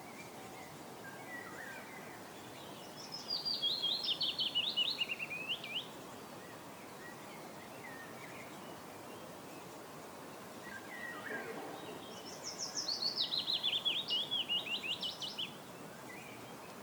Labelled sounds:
Willow Warbler (Phylloscopus trochilus)
- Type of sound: song